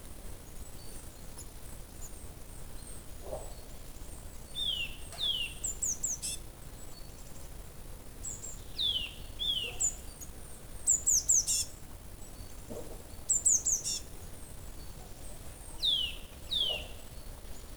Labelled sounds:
Eurasian Nuthatch (Sitta europaea)
- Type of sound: call